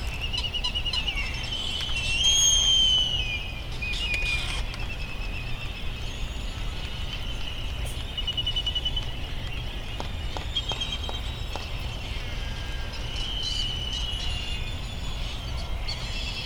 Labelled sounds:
Laysan Albatross (Phoebastria immutabilis)